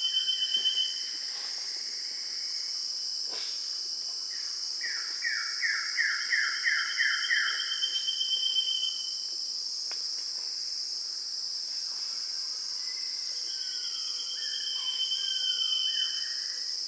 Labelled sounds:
Frilled Monarch (Arses telescopthalmus)
- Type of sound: song